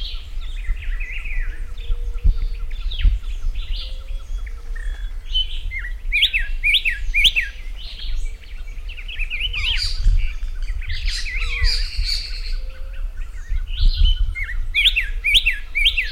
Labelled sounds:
Black-striped Sparrow (Arremonops conirostris)
- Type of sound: song